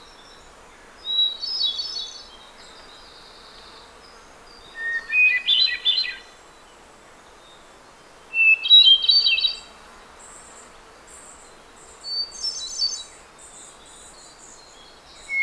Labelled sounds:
Hermit Thrush (Catharus guttatus)
- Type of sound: song